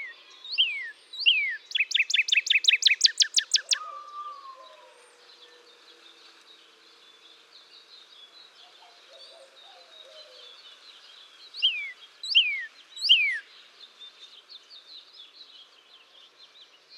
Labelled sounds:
Northern Cardinal (Cardinalis cardinalis)
- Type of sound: song